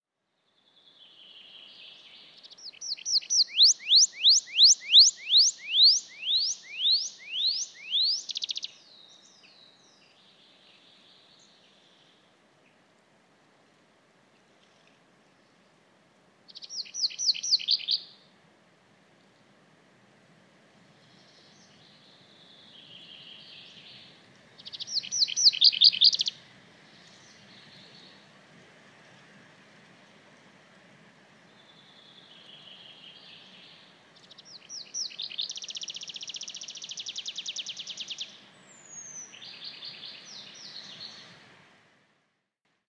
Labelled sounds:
Tree Pipit (Anthus trivialis)
- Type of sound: song
- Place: Sjulsmyran, Robertsfors Municipality, Västerbottens län, Sweden
- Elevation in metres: 70
- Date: 2020-05-12 07:00